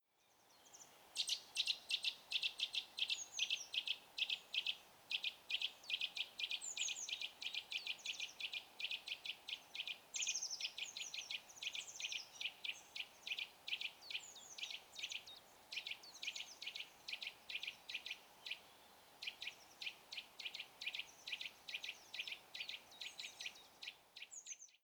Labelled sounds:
Eurasian Nuthatch (Sitta europaea)
- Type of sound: alarm call, call
- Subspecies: europaea
- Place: Järveküla, Tarvastu Parish, Viljandi County, Estonia
- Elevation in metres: 50
- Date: 2019-07-07 07:30